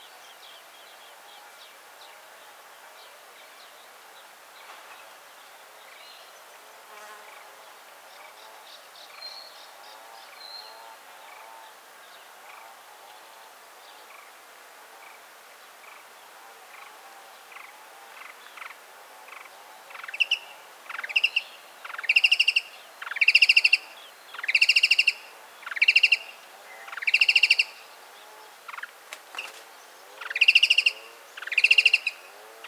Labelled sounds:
White-throated Babbler (Argya gularis)
- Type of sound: call